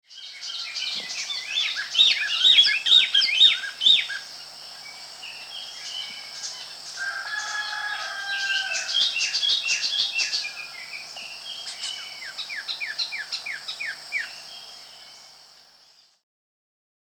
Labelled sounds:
Brown Tit-Babbler (Macronus striaticeps)
- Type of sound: song
- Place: Eagle Centre, Mindanao, Philippines